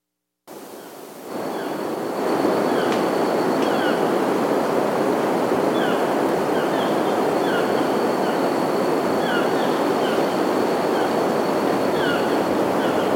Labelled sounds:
Yellow-throated Toucan (Ramphastos ambiguus)